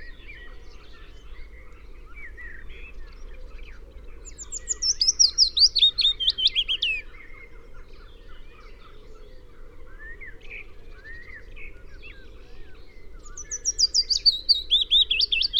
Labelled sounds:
Willow Warbler (Phylloscopus trochilus)
- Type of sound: song